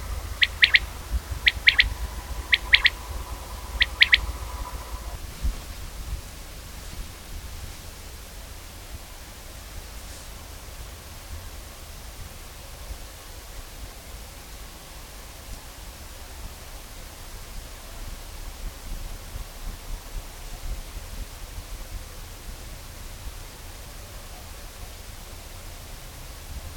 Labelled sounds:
Common Quail (Coturnix coturnix)